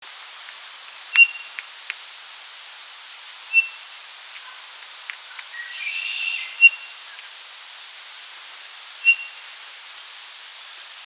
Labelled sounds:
Townsend's Solitaire (Myadestes townsendi)
- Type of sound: call
- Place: Camp Polk Meadow Preserve, Sisters, Deschutes County, Oregon, United States
- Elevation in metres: 900
- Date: 2020-02-29 09:51